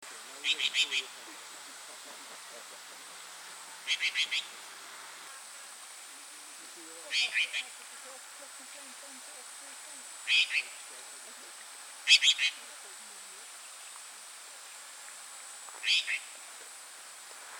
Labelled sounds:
Yellow-billed Shrike (Corvinella corvina)
- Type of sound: call
- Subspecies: corvina
- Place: Mole National Park, Ghana
- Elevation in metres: 460
- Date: 2013-03-04 18:00